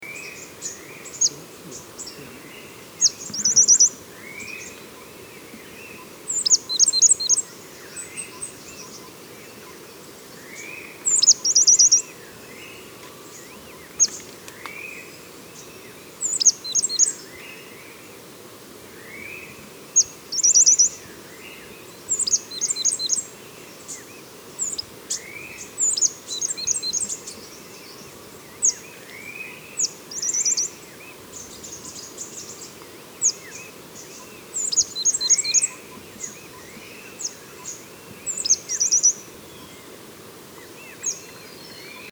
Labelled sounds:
Yellow-bellied Fantail (Chelidorhynx hypoxanthus)
- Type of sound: song
- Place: Sunderview, Eaglenest, Arunachal Pradesh, India
- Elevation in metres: 2400
- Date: 2019-04-23 07:30